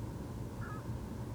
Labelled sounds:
Eurasian Bittern (Botaurus stellaris)
- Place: Besançon, Doubs, Bourgogne-Franche-Comté, France
- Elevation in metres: 300
- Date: 2024-03-14 23:00